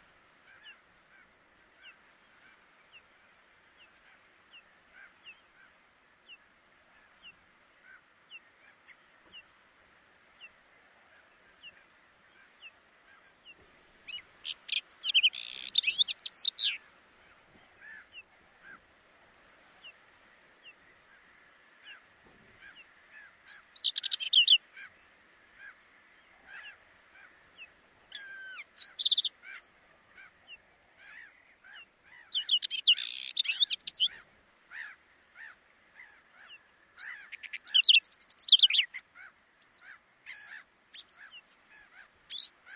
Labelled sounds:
Whinchat (Saxicola rubetra)